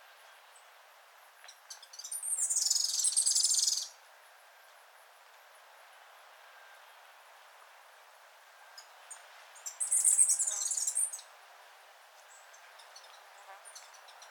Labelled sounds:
Common Bush Tanager (Chlorospingus flavopectus)
- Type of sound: song